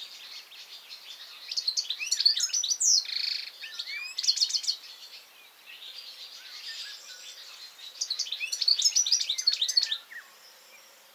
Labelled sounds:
European Goldfinch (Carduelis carduelis)
- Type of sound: song